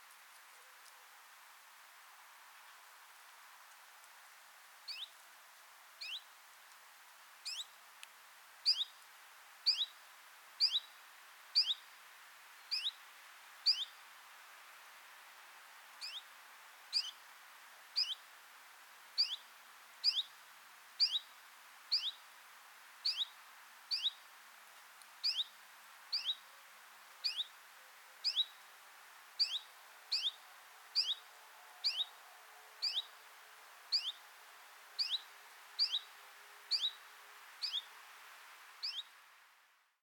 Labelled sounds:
Common Chiffchaff (Phylloscopus collybita)
- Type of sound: call